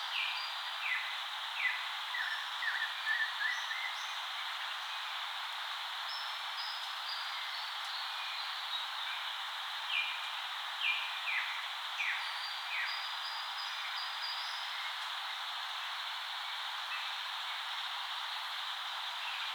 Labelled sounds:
Tanzanian Illadopsis (Illadopsis distans)
- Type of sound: song